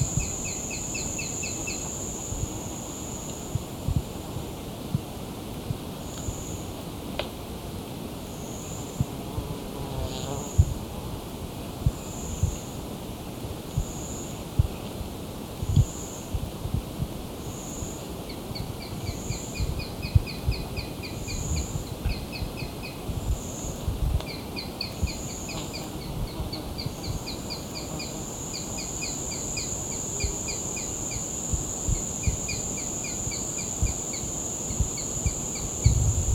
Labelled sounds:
Plain-breasted Hawk (Accipiter ventralis)
- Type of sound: call